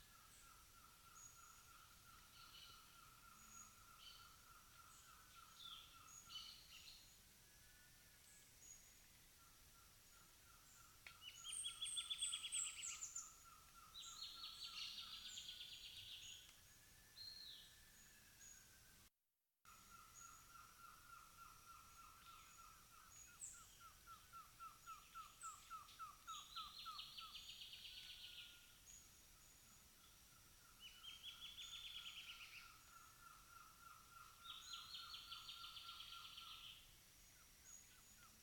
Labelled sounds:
Green-backed Trogon (Trogon viridis)
- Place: PNN Chiribiquete, mesay Alto, Colombia
- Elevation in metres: 350
- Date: 2000-01-01